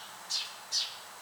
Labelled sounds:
Eurasian Tree Sparrow (Passer montanus)
- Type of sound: flight call
- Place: Hov, Uppsala, Uppsala län, Sweden
- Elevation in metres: 30
- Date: 2021-10-05 10:37